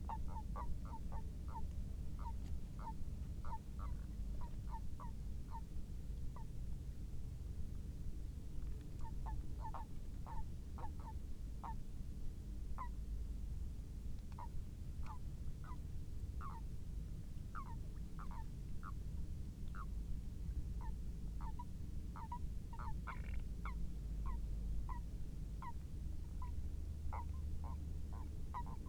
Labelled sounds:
Common Toad (Bufo bufo)
- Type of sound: advertisement call